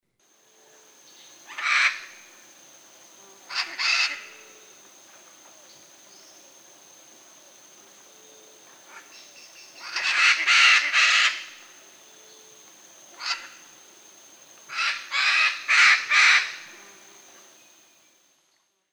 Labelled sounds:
Chestnut-fronted Macaw (Ara severus)
- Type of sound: call
- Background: Pallid Dove (Leptotila pallida)
- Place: Los Ríos: 'Río Palenque Science Center', Ecuador
- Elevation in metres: 200
- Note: Moore et al. 2013: Bird Sounds of Ecuador DVD. Perched pair